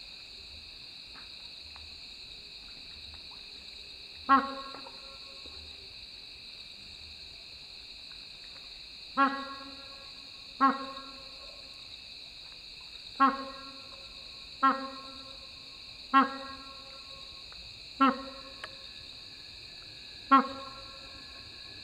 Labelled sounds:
Magpie Goose (Anseranas semipalmata)
- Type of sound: call